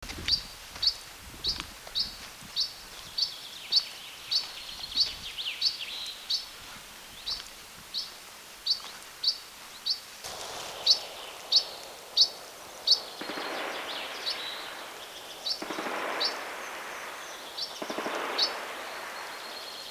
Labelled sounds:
European Pied Flycatcher (Ficedula hypoleuca)
- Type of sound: alarm call
- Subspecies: hypoleuca
- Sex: female
- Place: Kootwijk, Netherlands
- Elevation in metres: 20
- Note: Same pair as XC24807. Gunfire from rifle range in background